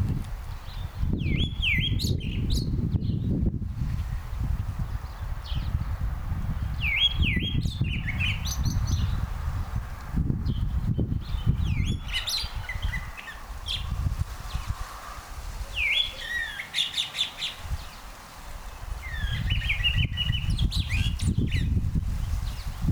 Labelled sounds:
Karoo Thrush (Turdus smithi)
- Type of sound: song